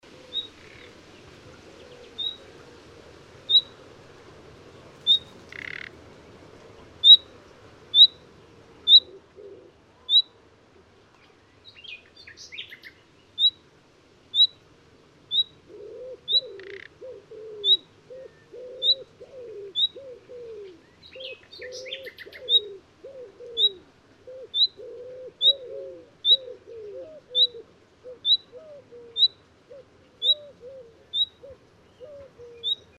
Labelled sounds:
Common Nightingale (Luscinia megarhynchos)
- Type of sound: call
- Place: Albatàrrec, Lleida, Catalonia, Spain
- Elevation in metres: 150
- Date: 2017-04-16 15:00
- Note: Two calls 0:02 and 0:05